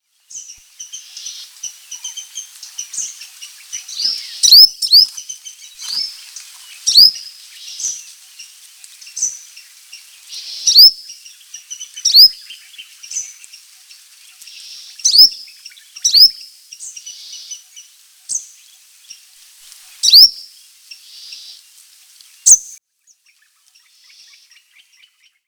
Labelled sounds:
Purple-rumped Sunbird (Leptocoma zeylonica)
- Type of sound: call
- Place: Meppayur, Kozhikode, Kerala, India
- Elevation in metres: 30
- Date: 2020-03-09 07:00